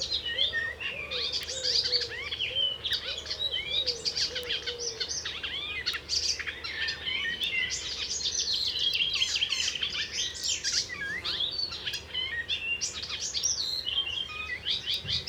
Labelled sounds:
Icterine Warbler (Hippolais icterina)
- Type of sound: song